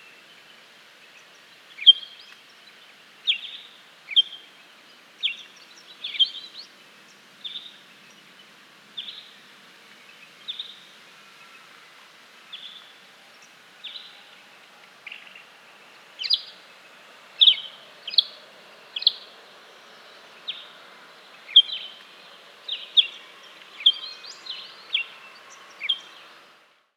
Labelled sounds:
Western Spinebill (Acanthorhynchus superciliosus)
- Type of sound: song